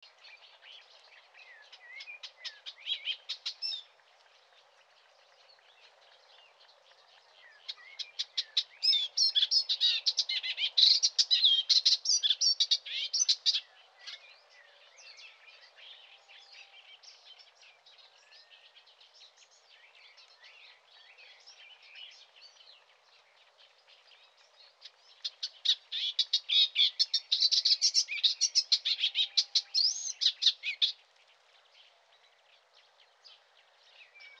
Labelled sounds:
Western Olivaceous Warbler (Iduna opaca)
- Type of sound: song
- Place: Oued Massa, Morocco
- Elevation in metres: 20
- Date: 1993-05-05 09:00